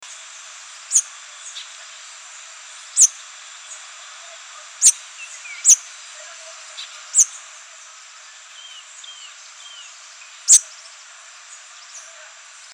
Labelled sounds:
Lemon-rumped Tanager (Ramphocelus icteronotus)
- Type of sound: call
- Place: Lower Valle de Anchicaya, off Valle del Cauca, Colombia
- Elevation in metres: 600
- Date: 2017-09-17 08:53
- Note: Male sitting in a somewhat badly maintained orchard tree (mango perhaps)